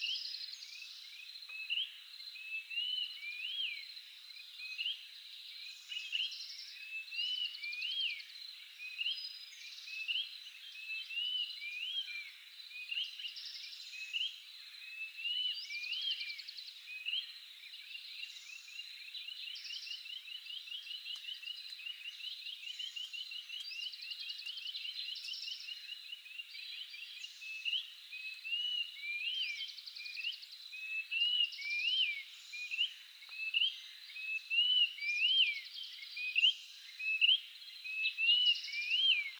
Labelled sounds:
Greater Pewee (Contopus pertinax)
- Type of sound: dawn song